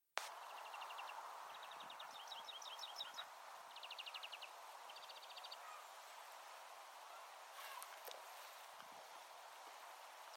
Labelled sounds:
European Greenfinch (Chloris chloris)
- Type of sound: song
- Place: Mittelsachsen (near Freiberg), Chemnitz, Sachsen, Germany
- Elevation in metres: 460
- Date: 2020-03-24 16:00
- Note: The Greenfinch was seen in an apple tree near a garden at the edge of the municipal woods of Freiberg, Saxony. Later on (after the recording) a flock of them appeared a few metres away